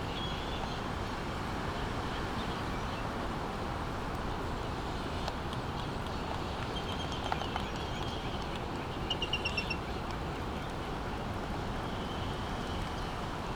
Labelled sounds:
Laysan Albatross (Phoebastria immutabilis)
- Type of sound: display